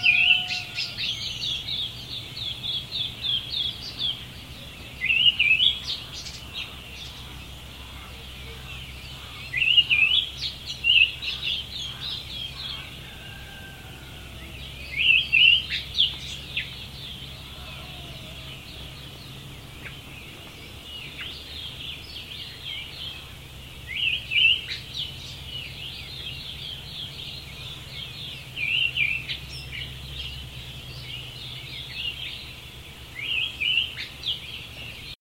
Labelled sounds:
Olive Thrush (Turdus olivaceus)
- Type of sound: song